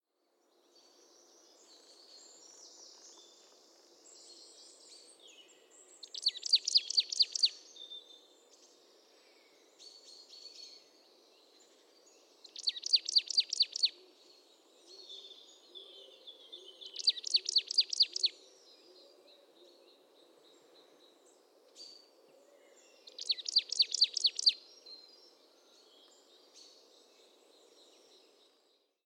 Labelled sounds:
Marsh Tit (Poecile palustris)
- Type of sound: song
- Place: Thetford Forest, United Kingdom
- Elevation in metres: 40
- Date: 2020-03-16 10:25